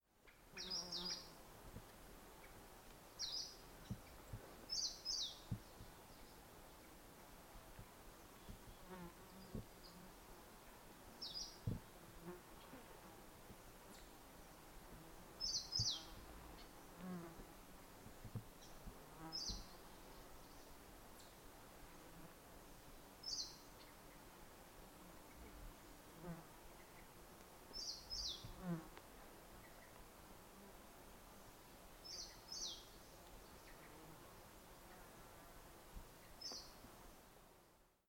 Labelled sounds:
Hume's Leaf Warbler (Phylloscopus humei)
- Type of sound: call
- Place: Bat-Ulzii, Övörkhangai, Mongolia
- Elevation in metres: 2500
- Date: 2019-07-18 14:30
- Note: Calls from bird at close range